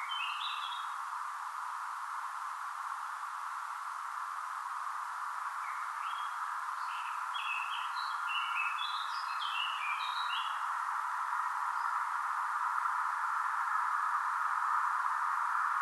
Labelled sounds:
Eurasian Blackcap (Sylvia atricapilla)
- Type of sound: song